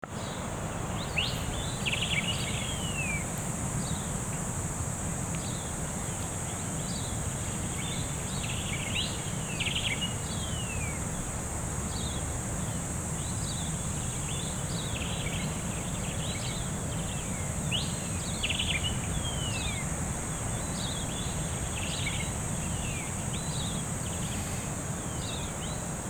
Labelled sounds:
Sombre Greenbul (Andropadus importunus)
- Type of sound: call
- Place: Forest Trail, Natures Valley, Western Cape, South Africa
- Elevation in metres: 30
- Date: 2018-04-17 07:00